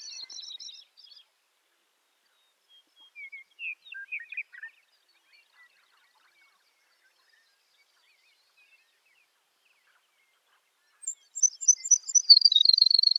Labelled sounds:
Baird's Sparrow (Centronyx bairdii)
- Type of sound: song